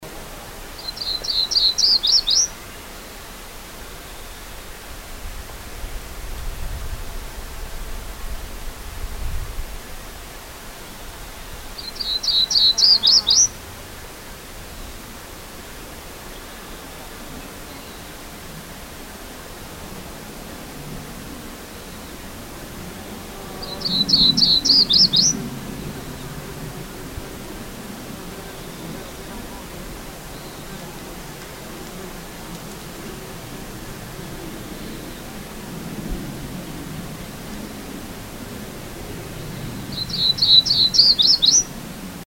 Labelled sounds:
Black-throated Grey Warbler (Setophaga nigrescens)
- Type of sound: song
- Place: Slate Creek Divide, Maricopa County, Arizona, United States
- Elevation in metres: 1600
- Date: 2014-05-26 09:31